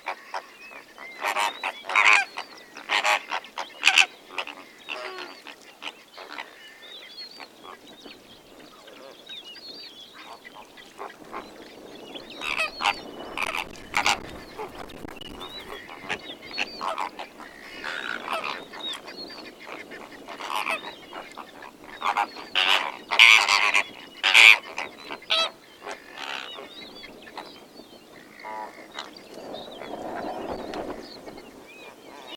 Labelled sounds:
Greater Flamingo (Phoenicopterus roseus)
- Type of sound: call